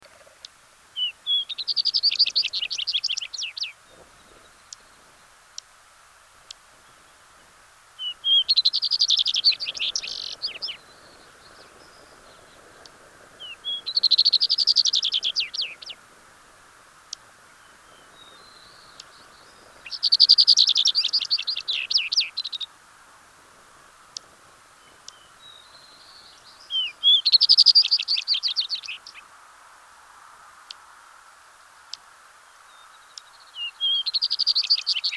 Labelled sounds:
Vesper Sparrow (Pooecetes gramineus)
- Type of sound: song
- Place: Gunnison State Wildlife Area, Gunnison County, Colorado, United States
- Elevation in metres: 2400
- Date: 2015-04-20 09:27
- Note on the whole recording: Possibly same bird as XC366653